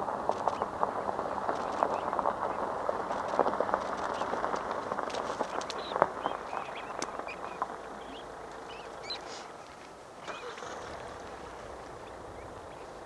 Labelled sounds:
Dunlin (Calidris alpina)